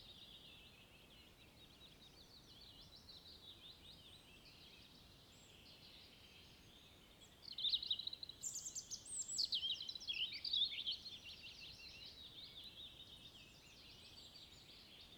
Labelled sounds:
European Robin (Erithacus rubecula)
- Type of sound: song